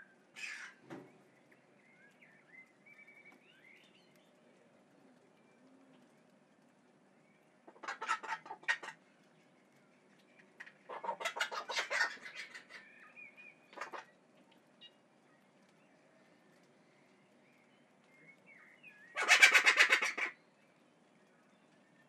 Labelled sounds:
New Zealand Kaka (Nestor meridionalis)
- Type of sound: call